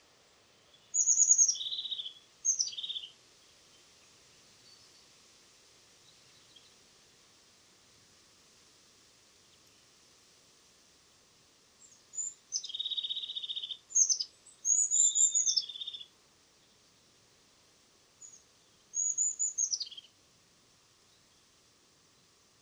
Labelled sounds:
European Crested Tit (Lophophanes cristatus)
- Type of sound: song
- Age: adult
- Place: Plélan-le-Grand, Ille-et-Vilaine, Bretagne, France
- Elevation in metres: 140
- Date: 2021-02-28 14:06